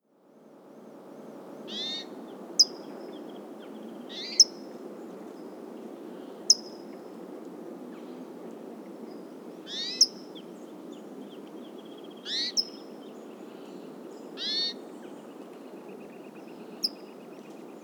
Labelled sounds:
Hermit Thrush (Catharus guttatus)
- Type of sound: call
- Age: adult
- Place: Los Osos, Montana de Oro Campground, San Luis Obispo County, California, United States
- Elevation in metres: 20
- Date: 2020-11-14 8:15
- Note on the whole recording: Hermit Thrush “whine” call. Bird in vegetation at base of hillside. California Towhee Teet call at 0:02.5 and throughout, and one Tseet call at 0:35.7 . Interesting to compare the Hermit Thrush’s Whine call to the Spotted Towhee’s Wheeze (faint) call at 0:50.9 (Whine followed by Wheeze): I have misidentified the whine for the wheeze. (Sennheiser ME62 omni mic, 24 inch Roché parabola, Marantz PMD 661)